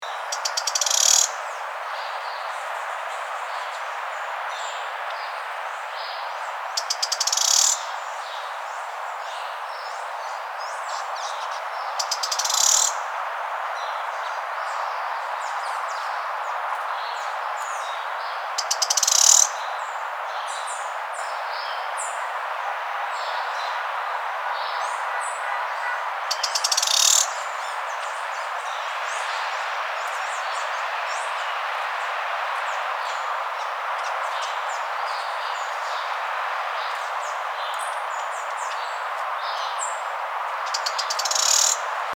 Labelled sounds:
Isthmian Wren (Cantorchilus elutus)
- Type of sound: call?
- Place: Parque Metropolitano, Panama
- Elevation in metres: 50
- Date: 2009-03-17 07:40